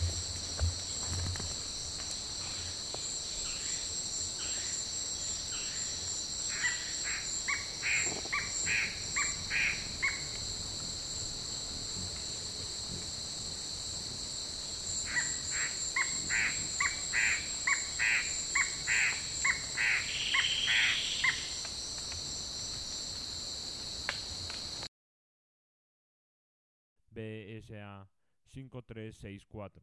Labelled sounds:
Grey Antbird (Cercomacra cinerascens)